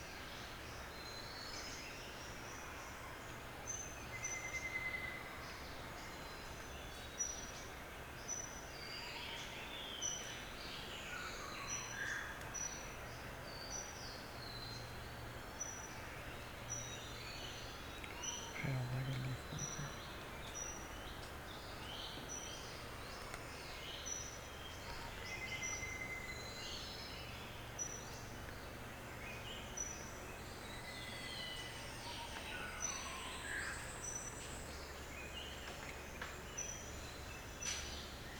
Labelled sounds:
Pale-legged Leaf Warbler (Phylloscopus tenellipes)
- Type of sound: call
- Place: Khlong Suan, Khlong Saeng Wildlife Sanctuary, Suratthani Province, Thailand
- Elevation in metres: 110
- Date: 2016-03-02 06:50